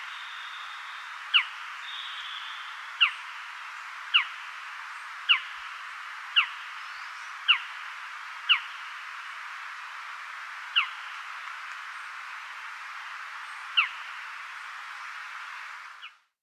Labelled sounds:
Junin Tapaculo (Scytalopus gettyae)
- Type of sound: song